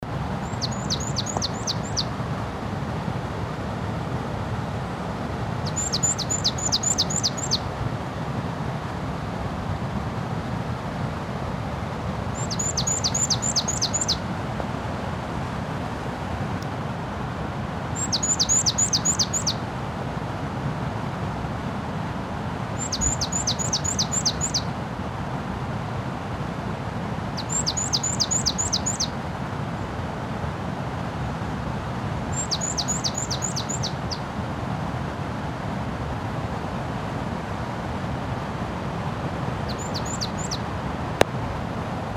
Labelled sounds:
Marsh Tit (Poecile palustris)
- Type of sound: song
- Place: Novyi Mizun', Dolyns'kyi district, Ivano-Frankivs'ka oblast, Ukraine
- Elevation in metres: 550
- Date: 2019-03-24 12:00